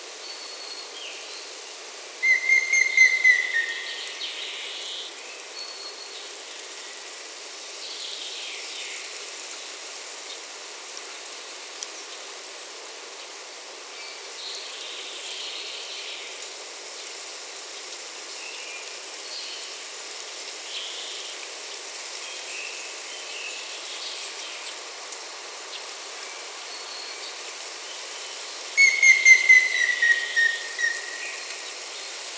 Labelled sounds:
Grey-headed Woodpecker (Picus canus)
- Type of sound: song
- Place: Włodawa (near Żłobek), włodawski, lubelskie, Poland
- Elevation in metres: 160
- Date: 2019-03-21 09:00